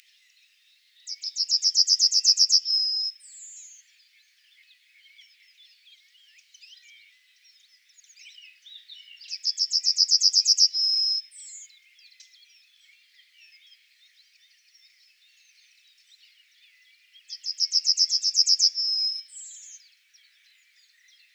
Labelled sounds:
Yellowhammer (Emberiza citrinella)
- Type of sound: song
- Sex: male
- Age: adult
- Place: La Bruyère - Feuguerolles (near Feuguerolles-Bully), Calvados, Normandy, France
- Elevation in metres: 50
- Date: 2024-04-10 08:33